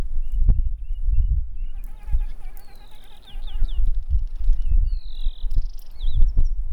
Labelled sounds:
Littoral Rock Thrush (Monticola imerina)
- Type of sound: song
- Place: Anakao, Toliara II, Toliara Province, Madagascar
- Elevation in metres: 0
- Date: 2018-10-24 11:00
- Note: Singing from roof top